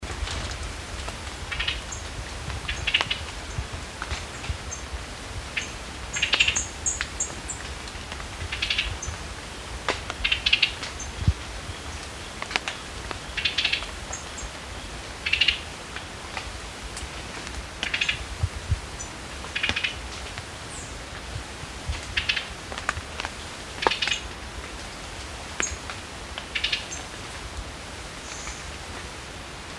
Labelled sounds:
Bar-winged Wood Wren (Henicorhina leucoptera)